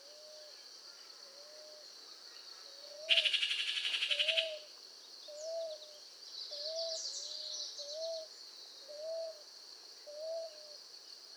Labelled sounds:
Common Ground Dove (Columbina passerina)
- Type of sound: song